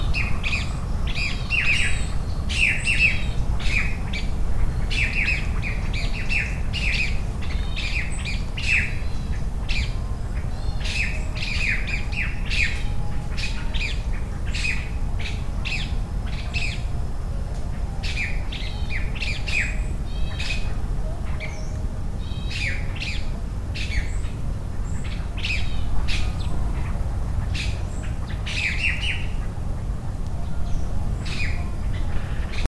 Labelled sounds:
Masked Laughingthrush (Pterorhinus perspicillatus)
- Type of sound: call
- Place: Hanoi, Vietnam
- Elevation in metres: 20
- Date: 2014-11-20 13:30